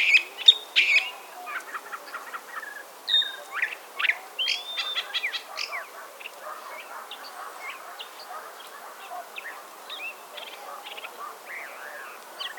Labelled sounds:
Ocellated Thrasher (Toxostoma ocellatum)
- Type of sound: song